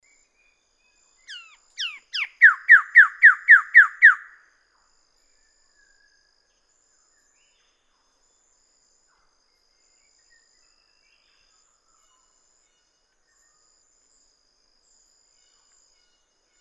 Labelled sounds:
Wilson's Bird-of-paradise (Diphyllodes respublica)
- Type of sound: call
- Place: Batanta Island, Papua Barat, Indonesia
- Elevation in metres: 150
- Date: 2009-07-23 06:30
- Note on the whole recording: multiple call types in this cut